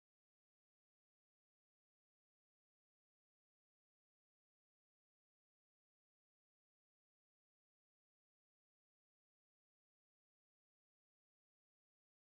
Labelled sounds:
Mourning Wheatear (Oenanthe lugens)
- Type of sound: song